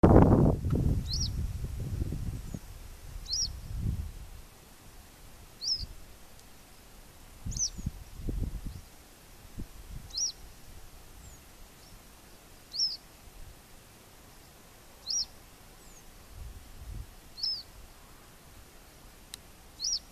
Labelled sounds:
Western Yellow Wagtail (Motacilla flava)
- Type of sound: call
- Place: Villarejo, La Rioja, Spain
- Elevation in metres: 750
- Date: 2020-07-01 19:25